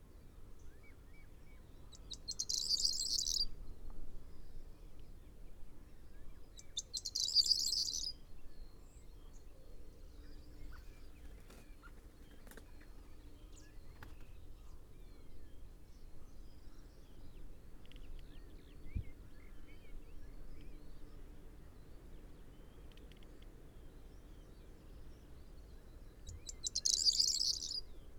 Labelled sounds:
Corn Bunting (Emberiza calandra)
- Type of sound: song